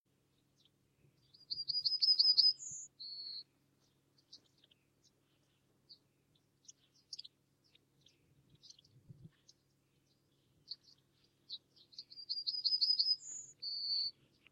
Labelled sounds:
Yellowhammer (Emberiza citrinella)
- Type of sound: song
- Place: Gotland, Gotlands län, Sweden
- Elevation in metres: 10
- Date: 2015-04-06 15:30